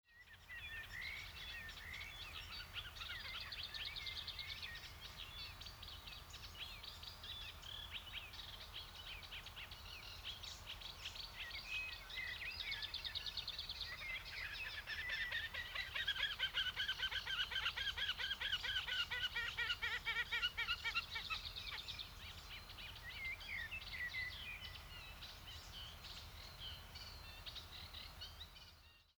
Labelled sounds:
Horned Grebe (Podiceps auritus)
- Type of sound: call, duet
- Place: Nyköping Municipality, Södermanlands län, Sweden
- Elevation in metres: 20
- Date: 2022-06-11